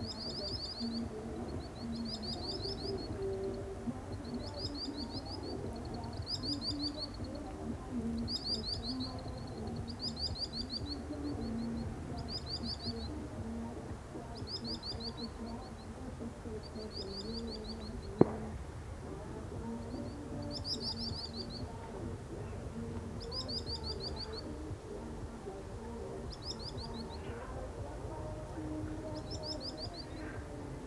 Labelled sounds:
Common Sandpiper (Actitis hypoleucos)
- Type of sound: call